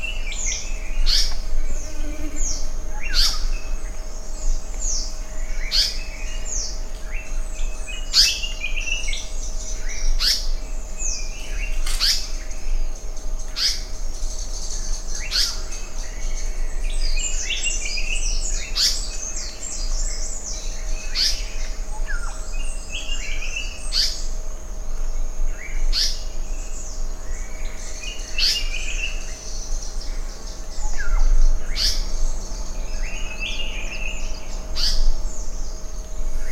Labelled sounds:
Indian Paradise Flycatcher (Terpsiphone paradisi)
- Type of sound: song